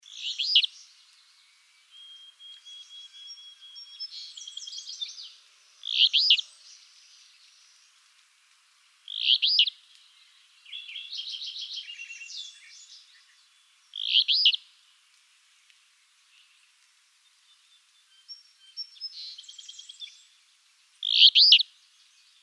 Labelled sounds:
Alder Flycatcher (Empidonax alnorum)
- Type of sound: song
- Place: Swan Lake Provincial Park, British Columbia, Canada
- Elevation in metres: 750
- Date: 2014-06-14 04:51